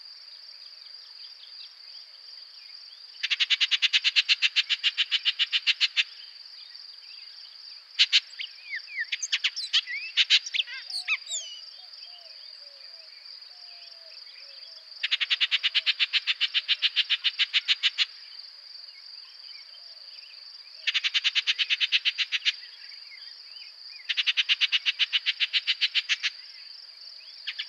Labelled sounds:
Bullock's Oriole (Icterus bullockii)